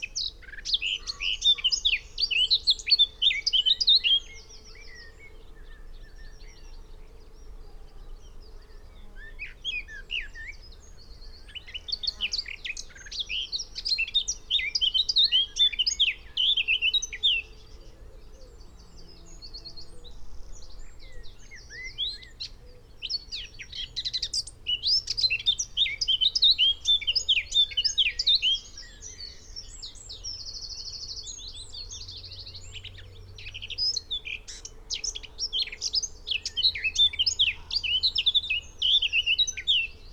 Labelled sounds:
Eurasian Blackcap (Sylvia atricapilla)
- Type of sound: song